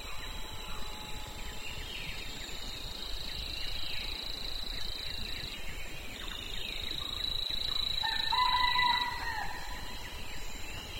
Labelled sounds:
Red Junglefowl (Gallus gallus)
- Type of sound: song